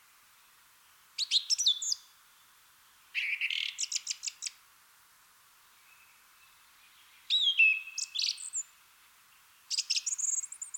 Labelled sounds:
Song Thrush (Turdus philomelos)
- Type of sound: song